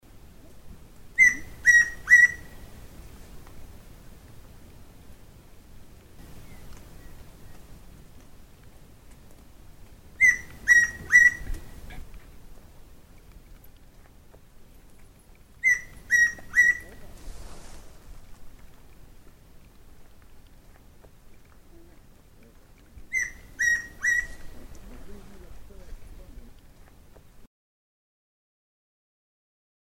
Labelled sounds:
Tawny Antpitta (Grallaria quitensis)
- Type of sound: song
- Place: Distrito Metropolitano de Quito, Pichincha, Ecuador
- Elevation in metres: 3500
- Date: 2012-12-30 13:00